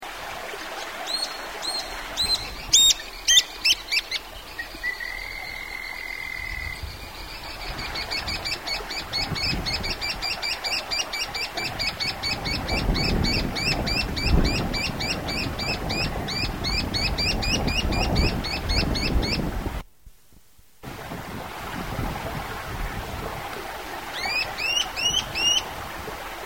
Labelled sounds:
Rock Earthcreeper (Ochetorhynchus andaecola)
- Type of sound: call
- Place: Abra del Cóndor, Serranía Huacayoj, Tarija, Bolivia
- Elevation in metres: 2650
- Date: 1994-11-07 9:00
- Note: At a little stream in a stony ravine